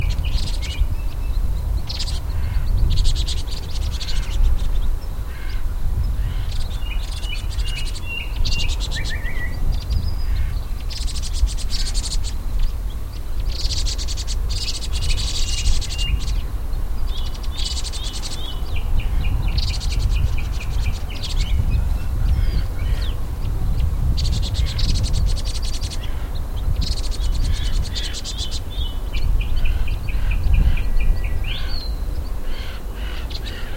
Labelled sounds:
Vinous-throated Parrotbill (Sinosuthora webbiana)
- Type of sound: call
- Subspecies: suffusa
- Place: Hunan province, Yueyang, Yunxi, China
- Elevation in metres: 50
- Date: 2010-06-10